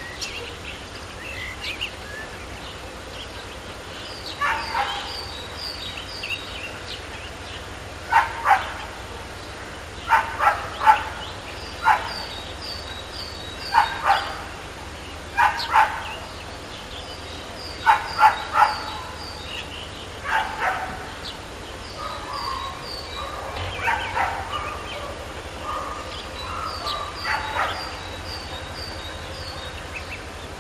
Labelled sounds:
Song Thrush (Turdus philomelos)
- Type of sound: song